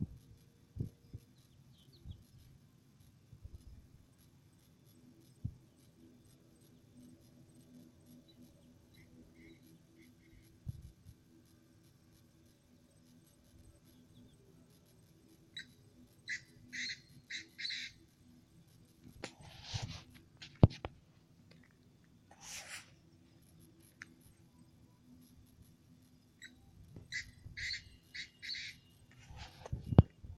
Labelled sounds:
Painted Francolin (Francolinus pictus)
- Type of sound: call